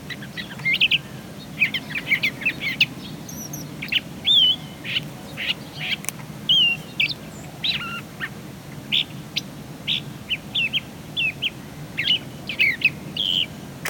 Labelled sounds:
Crissal Thrasher (Toxostoma crissale)
- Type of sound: song
- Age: adult
- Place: Bosque del Apache NWR, Socorro Co., NM. Visitors Center, United States
- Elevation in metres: 1400
- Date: 2021-01-14 9:56
- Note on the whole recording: Same as XC616586, natural vocalization from the top of a 20 foot tall tree